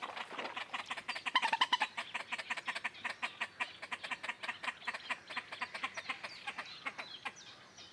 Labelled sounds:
Great Crested Grebe (Podiceps cristatus)
- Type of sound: call
- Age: adult
- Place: Arrondissement d’Ath (near Bernissart), Hainaut, Wallonia, Belgium
- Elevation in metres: 20
- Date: 2021-06-10 11:00
- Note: SNR 27dB(ISO/ITU)